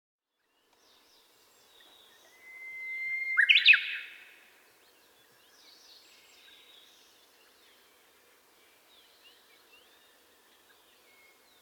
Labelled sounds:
Japanese Bush Warbler (Horornis diphone)
- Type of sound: song
- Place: Karuizawa forest, Nagano Prefecture, Japan
- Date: 2015-05-18 7:00